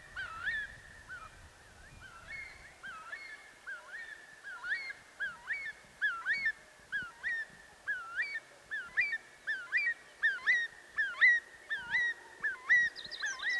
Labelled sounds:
Far Eastern Curlew (Numenius madagascariensis)